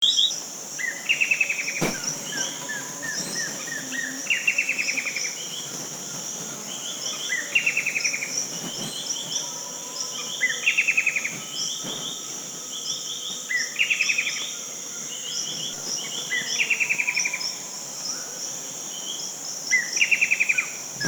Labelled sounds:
Blackish Antbird (Cercomacroides nigrescens)
- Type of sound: song
- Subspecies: approximans
- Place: Cujubim, Rondônia, Brazil
- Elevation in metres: 110
- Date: 2014-11-07 07:00
- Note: FCF01135 - Fonoteca Casa da Floresta